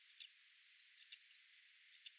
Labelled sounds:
Citrine Wagtail (Motacilla citreola)
- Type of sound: call
- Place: Tafelbergheide, Huizen, Netherlands
- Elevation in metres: 30
- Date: 2019-09-20 08:27